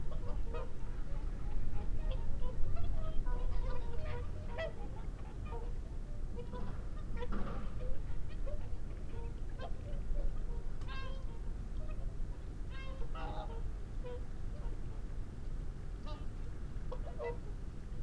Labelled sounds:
Whooper Swan (Cygnus cygnus)